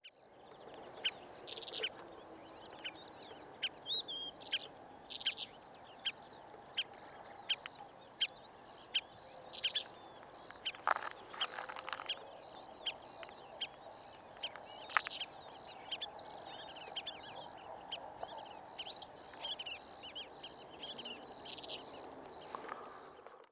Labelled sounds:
Collared Pratincole (Glareola pratincola)
- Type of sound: call, flight call
- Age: adult
- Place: Comarca Metropolitana de Sevilla (near Los Chapatales), Sevilla, Andalucía, Spain
- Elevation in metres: 0
- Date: 2023-06-16 08:15